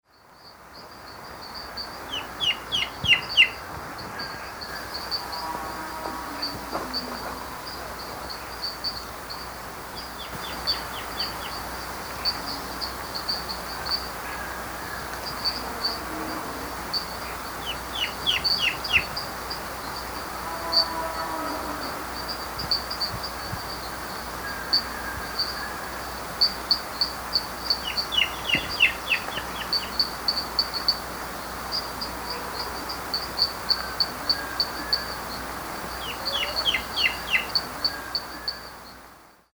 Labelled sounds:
Rufous-breasted Antpitta (Grallaricula leymebambae)
- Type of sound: duet
- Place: Piura: 3 km N of Ayabaca, Peru